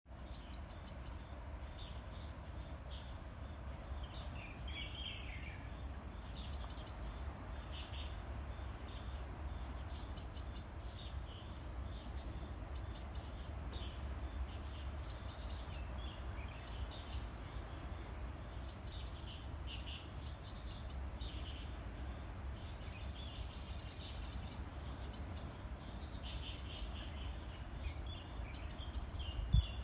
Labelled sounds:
Mrs. Gould's Sunbird (Aethopyga gouldiae)
- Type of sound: call
- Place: Dongyin Nursery, Taiwan
- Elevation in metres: 0
- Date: 2023-04-28 06:00